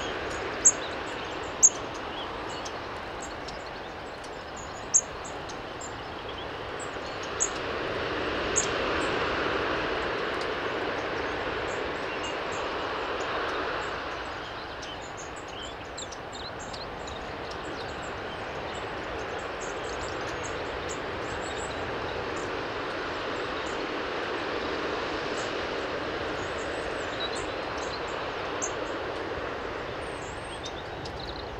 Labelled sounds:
Long-tailed Tit (Aegithalos caudatus)
- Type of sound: call